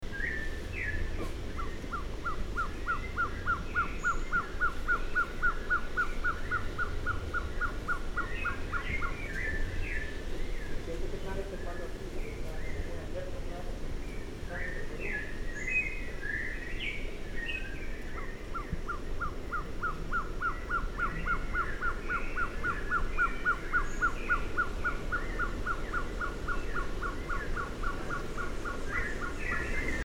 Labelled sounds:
Gartered Trogon (Trogon caligatus)
- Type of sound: song
- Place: Campamento Extremo Internacional, Santa Cruz de Yojoa, Departamento de Cortés, Honduras
- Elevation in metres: 750
- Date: 2019-07-02 16:29